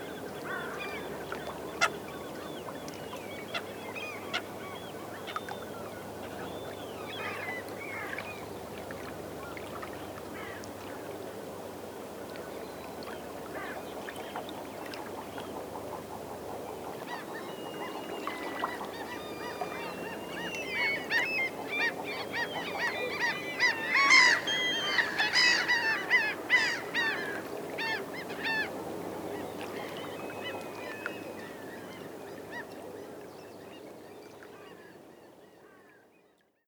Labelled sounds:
Black-headed Gull (Chroicocephalus ridibundus)
- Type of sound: call